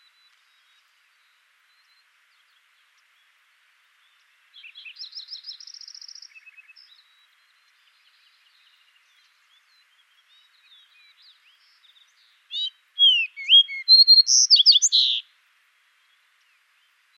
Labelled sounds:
Slate-colored Fox Sparrow (Passerella schistacea)
- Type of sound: song